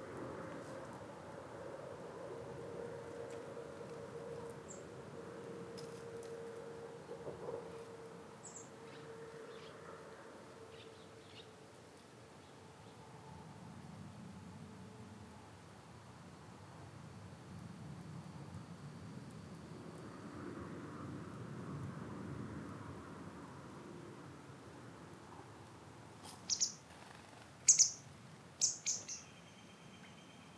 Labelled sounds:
Grey Wagtail (Motacilla cinerea)